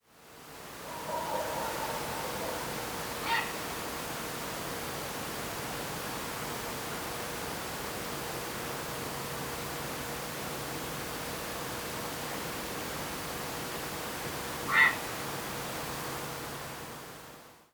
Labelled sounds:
Grey Heron (Ardea cinerea)
- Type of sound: flight call, nocturnal flight call
- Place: Urbanização Mato Santo Espírito, Tavira, Faro, Portugal
- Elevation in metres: 30
- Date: 2021-09-17 04:22